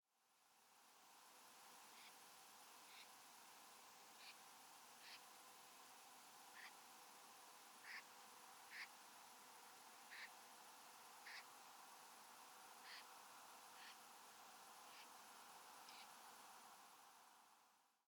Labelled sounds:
Common Snipe (Gallinago gallinago)
- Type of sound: nocturnal flight call
- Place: Panazol, Haute-Vienne, Nouvelle-Aquitaine, France
- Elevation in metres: 300
- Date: 2022-09-15 22:55